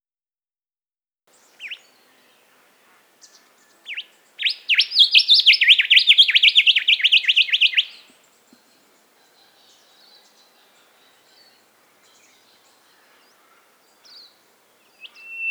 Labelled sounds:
Rufous Whistler (Pachycephala rufiventris)
- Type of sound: song
- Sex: male
- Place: Monarto, The Rural City of Murray Bridge, South Australia, Australia
- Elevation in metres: 190
- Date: 2022-10-02 10:45
- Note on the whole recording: The focal sound is that of an adult male rufous whistler. It was singing while foraging in the low canopy. A second rufous whistler can be heard albeit very distant in this recording at around 01:14 mark. Edits : High pass filter to 150hrz 12db. Recorder: Zoom F3 with a Sennheiser ME66+K6 mic